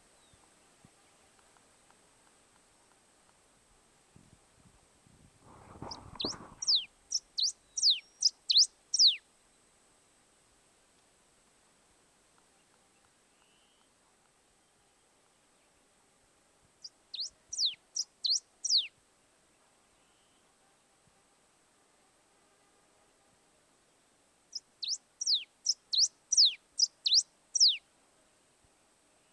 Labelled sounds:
Black-and-rufous Warbling Finch (Poospiza nigrorufa)
- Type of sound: song